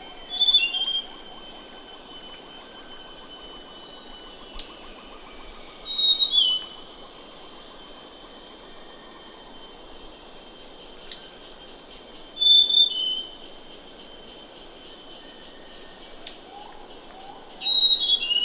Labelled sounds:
Grey-chested Jungle Flycatcher (Cyornis umbratilis)
- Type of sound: song